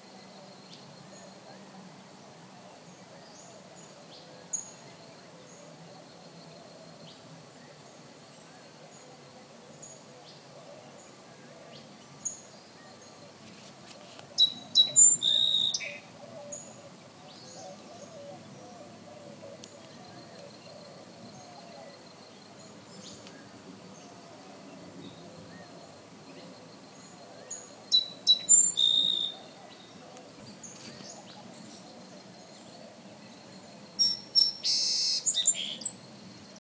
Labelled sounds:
Song Sparrow (Melospiza melodia)
- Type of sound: song